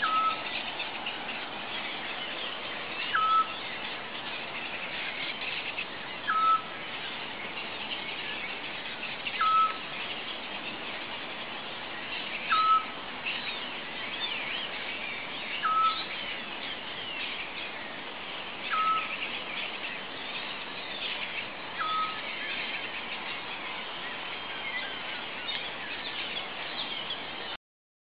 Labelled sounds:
Eurasian Scops Owl (Otus scops)
- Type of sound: call